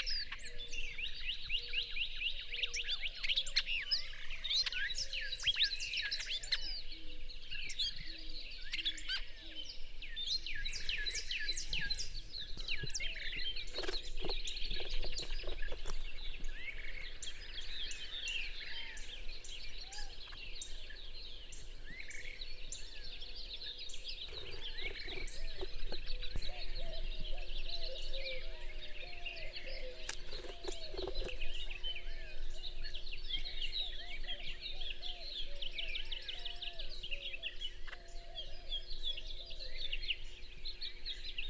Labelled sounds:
Hooded Oriole (Icterus cucullatus)